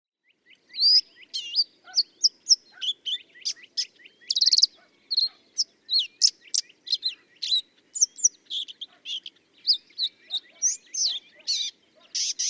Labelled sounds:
Karoo Scrub Robin (Cercotrichas coryphoeus)
- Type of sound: song
- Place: South of Lambert's Bay, Western Cape, South Africa
- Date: 2017-09-24 08:00